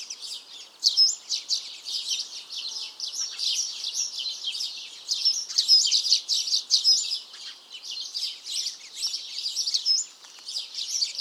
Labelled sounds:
Spanish Sparrow (Passer hispaniolensis)